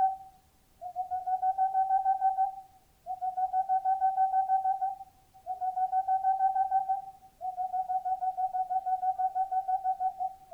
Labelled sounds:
Boreal Owl (Aegolius funereus)
- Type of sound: song